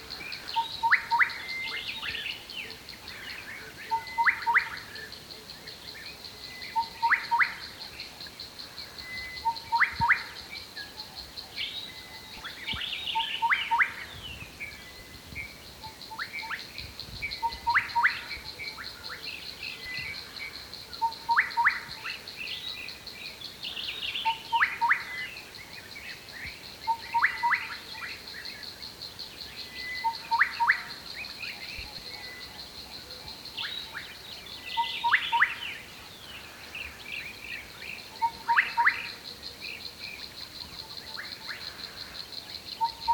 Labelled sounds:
Gorgeous Bushshrike (Telophorus viridis)
- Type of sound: song